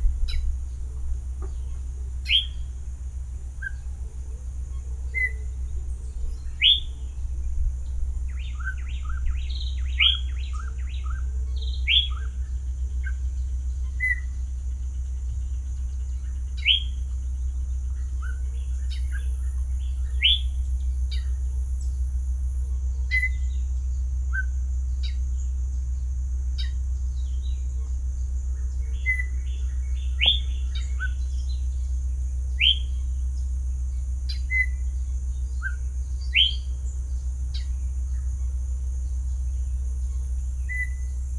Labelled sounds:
Black-striped Sparrow (Arremonops conirostris)
- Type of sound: song